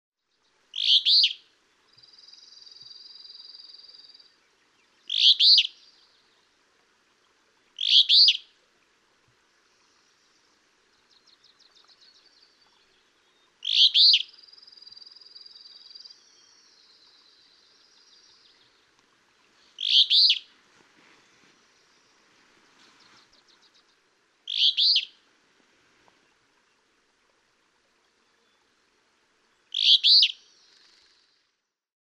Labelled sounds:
Alder Flycatcher (Empidonax alnorum)
- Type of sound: call, song
- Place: Healy, Denali, Alaska, United States
- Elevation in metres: 420
- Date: 2016-06-08 06:30